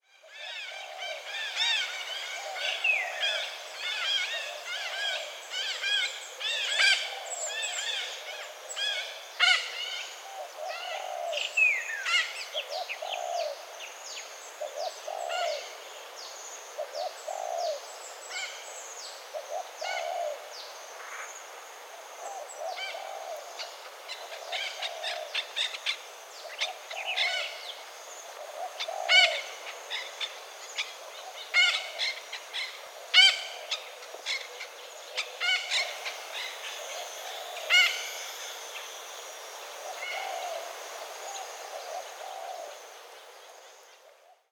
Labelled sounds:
Red-breasted Parakeet (Psittacula alexandri)
- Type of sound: song
- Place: Entrance Road, Sakaerat Environmental Research Station, Thailand
- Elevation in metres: 360
- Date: 2014-07-02 17:00